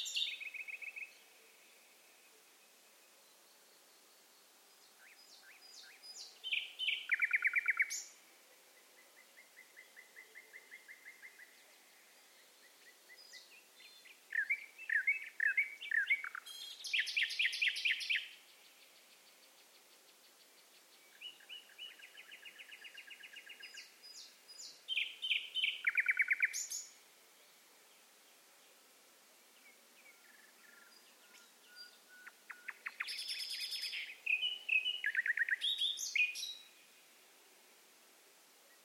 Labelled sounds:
Common Nightingale (Luscinia megarhynchos)
- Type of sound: song